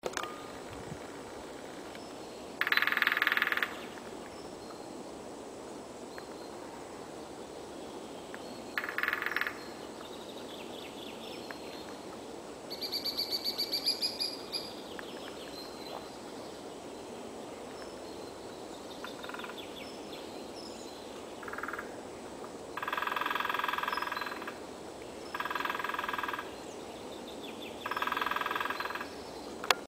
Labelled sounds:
Lesser Spotted Woodpecker (Dryobates minor)
- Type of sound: drumming, song
- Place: Bennekomse Bos, Gelderland, Netherlands
- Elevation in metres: 50
- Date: 2010-03-10 09:00